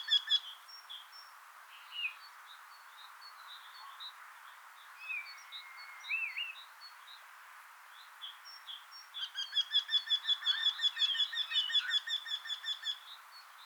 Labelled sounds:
Eurasian Wryneck (Jynx torquilla)
- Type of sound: song